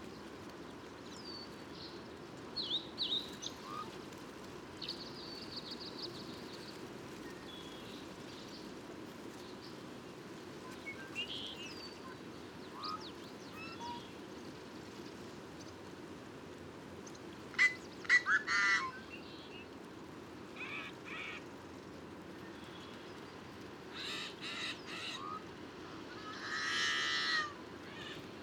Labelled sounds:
Yellow-headed Blackbird (Xanthocephalus xanthocephalus)